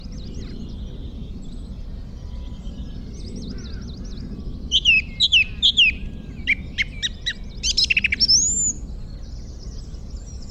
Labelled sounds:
Song Thrush (Turdus philomelos)
- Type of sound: song
- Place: Ireland (near Buttevant), Cork, County Cork, Ireland
- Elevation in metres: 90
- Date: 2021-03-30 9:00